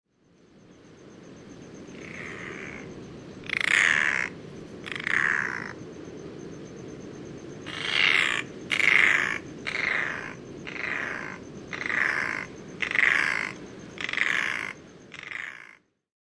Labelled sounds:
Brown Noddy (Anous stolidus)
- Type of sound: call, flight call
- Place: Chéz Nono, Bora Bora, Leeward Islands, French Polynesia, France
- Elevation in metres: 10
- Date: 2012-08-07 22:45
- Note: Adult birds flying around nest sites in Palm Trees at night. This call was also heard from individuals sitting in palm trees reacting on others trying to land. Recording Equipment: Telinga Pro 7 stereo Dat mic, Sound devices 702